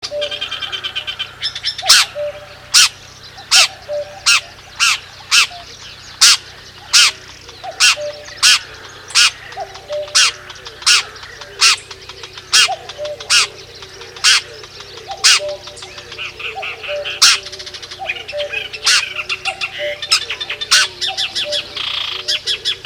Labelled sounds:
Brown Shrike (Lanius cristatus)
- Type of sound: call
- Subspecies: confusus
- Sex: male
- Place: Spassky District, Primorsky Krai, Russian Federation
- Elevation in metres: 70
- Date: 2015-05-23 09:30